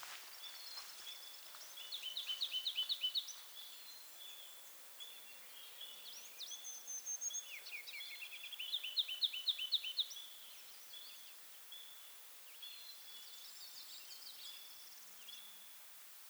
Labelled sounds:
Ruby-crowned Kinglet (Corthylio calendula)
- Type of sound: song
- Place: Unorganized South Nipissing District (near Sproule Township), Nipissing District, Ontario, Canada
- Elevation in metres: 440
- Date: 2023-05-28 07:30